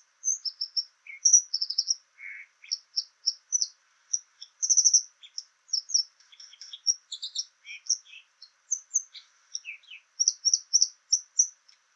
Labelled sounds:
White-throated Dipper (Cinclus cinclus)
- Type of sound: song